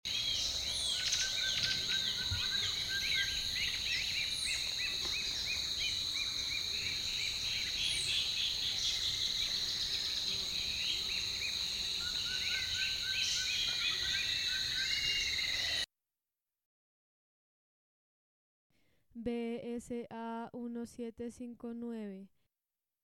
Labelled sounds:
Wing-barred Piprites (Piprites chloris)